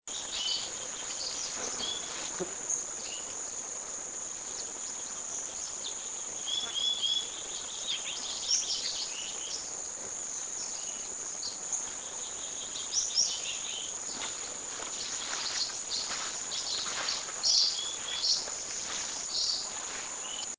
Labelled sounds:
Velvet-fronted Euphonia (Euphonia concinna)
- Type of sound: song
- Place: desierto de la Tatacoa_Huila, Colombia
- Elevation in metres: 400
- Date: 2011-05-12 08:00